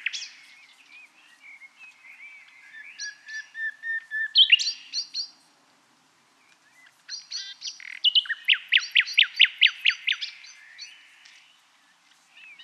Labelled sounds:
Common Nightingale (Luscinia megarhynchos)
- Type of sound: song